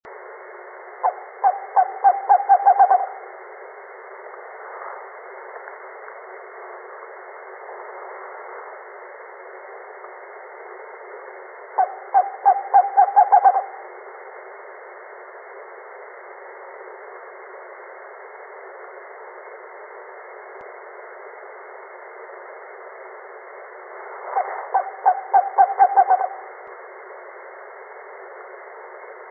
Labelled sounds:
Western Screech Owl (Megascops kennicottii)
- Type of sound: song
- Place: Cottonwood Canyon, Baca County, Colorado, United States
- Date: 1999-07-12
- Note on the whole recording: Primary song